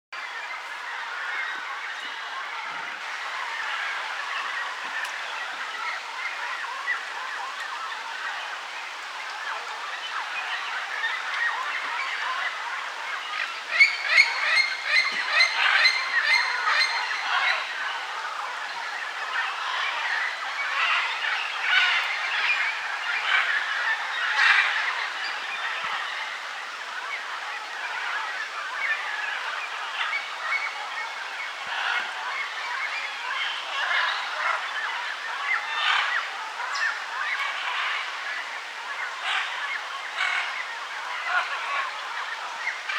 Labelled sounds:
Scarlet Macaw (Ara macao)
- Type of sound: call, flight call
- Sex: female, male, uncertain
- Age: adult, juvenile
- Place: Tarcoles, Puntarenas Province, Costa Rica
- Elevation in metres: 10
- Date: 2015-02-09 07:45
- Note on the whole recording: Scarlet Macaws, mixed with other species of Parrots, in a breeding colonie in big trees at the river bank